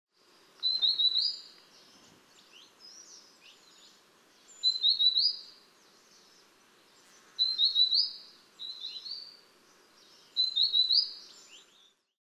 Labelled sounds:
Grey-headed Canary-flycatcher (Culicicapa ceylonensis)
- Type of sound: song
- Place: NW of Pangot, Uttarakhand, India
- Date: 2019-04-13 07:00